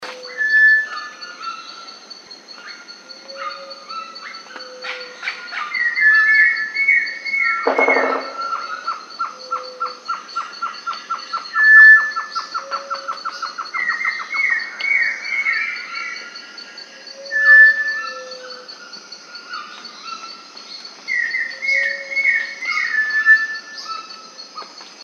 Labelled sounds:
Cinereous Tinamou (Crypturellus cinereus)
- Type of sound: song
- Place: Shiripuno Amazon Lodge, Huaorani reserve, border of Orellana and Pastaza, Ecuador
- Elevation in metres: 220
- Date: 2007-05-11 06:37